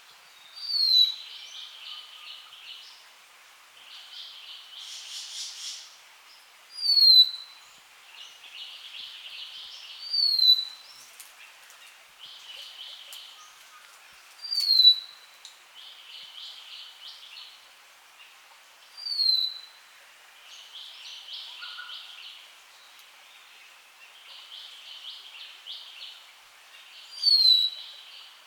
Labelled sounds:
Spot-throat (Modulatrix stictigula)
- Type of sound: call